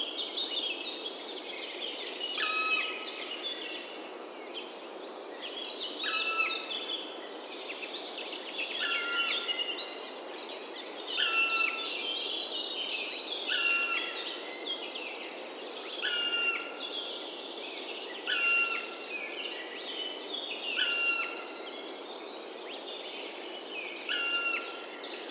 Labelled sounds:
Black Woodpecker (Dryocopus martius)
- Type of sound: call